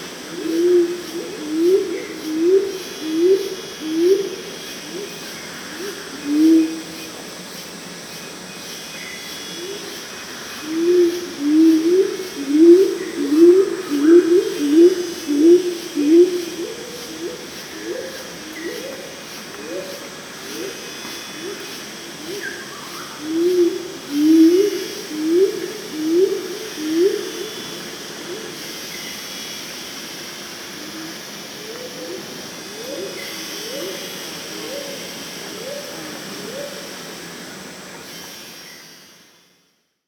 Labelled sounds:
Superb Fruit Dove (Ptilinopus superbus)
- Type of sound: song